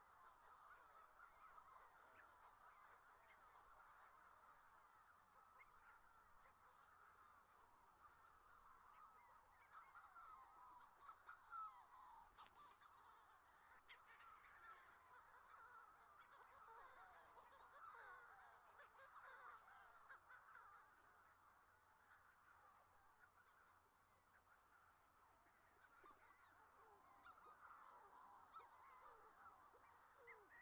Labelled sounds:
Manx Shearwater (Puffinus puffinus)
- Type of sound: call